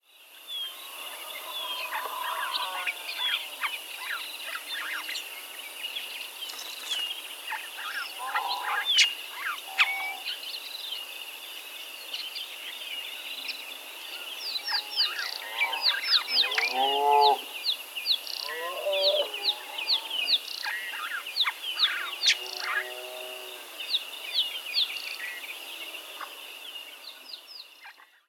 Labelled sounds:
Cape Starling (Lamprotornis nitens)
- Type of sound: subsong
- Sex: female, male
- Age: adult
- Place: City of Matlosana (near Klerksdorp), Southern DC, North West, South Africa
- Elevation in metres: 1400
- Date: 2020-12-22 04:30
- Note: These birds started this soft calling while it was still dark. As it got lighter I could just make them out amongst the leaves in a thorn tree. Wind noise reduced